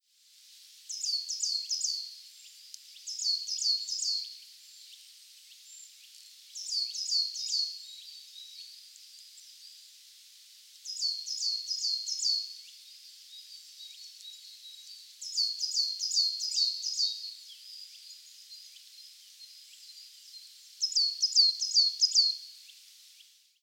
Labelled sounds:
Coal Tit (Periparus ater)
- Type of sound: song
- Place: Hochtaunuskreis (near Königstein im Taunus), Darmstadt, Hessen, Germany
- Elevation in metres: 600
- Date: 2019-01-20 10:30